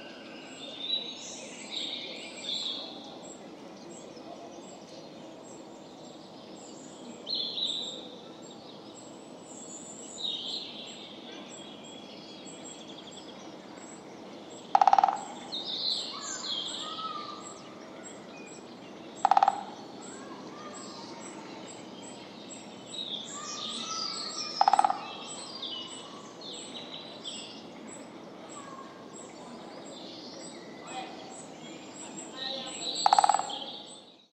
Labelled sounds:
Great Spotted Woodpecker (Dendrocopos major)
- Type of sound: drumming